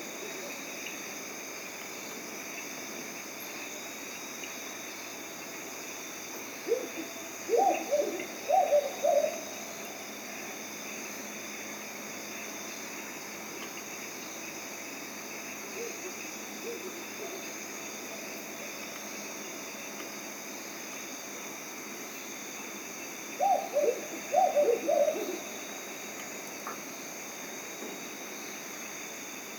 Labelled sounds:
African Wood Owl (Strix woodfordii)